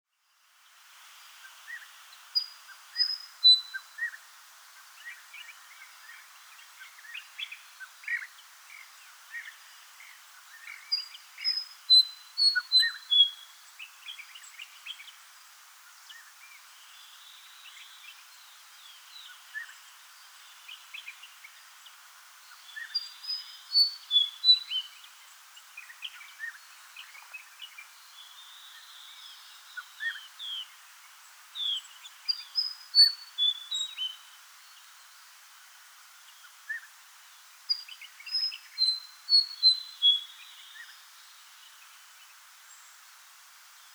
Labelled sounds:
White-throated Fantail (Rhipidura albicollis)
- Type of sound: song
- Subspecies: celsa
- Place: Heilongtan Park, Lijiang, Yunnan, China
- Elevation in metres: 2400
- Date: 2021-07-09 08:30